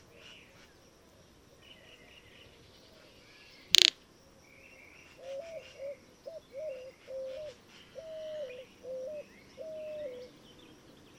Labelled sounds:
Greater Roadrunner (Geococcyx californianus)
- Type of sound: bill rattle